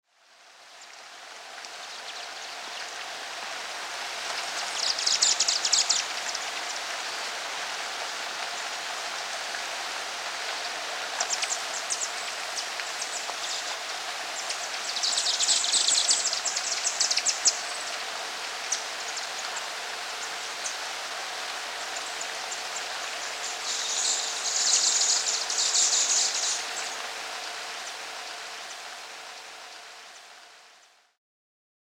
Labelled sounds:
Chestnut-faced Babbler (Zosterornis whiteheadi)
- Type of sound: call
- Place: Mount Polis, Luzon, Philippines